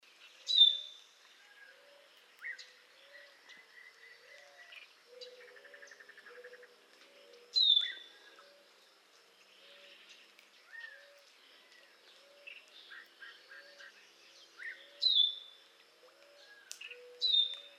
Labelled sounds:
Red-winged Blackbird (Agelaius phoeniceus)
- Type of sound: call, song
- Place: San Bernardino National Wildlife Refuge, Cochise County, Arizona, United States
- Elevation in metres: 1100
- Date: 2015-05-10 07:54
- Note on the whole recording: high-pitched call notes then song